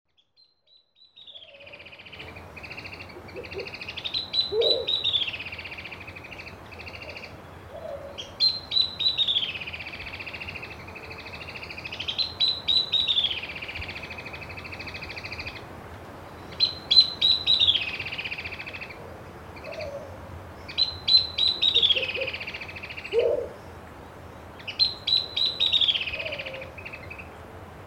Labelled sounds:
Line-cheeked Spinetail (Cranioleuca antisiensis)
- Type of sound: song
- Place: Bosque Cachil, Peru
- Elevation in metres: 2500
- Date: 2010-07-07 06:21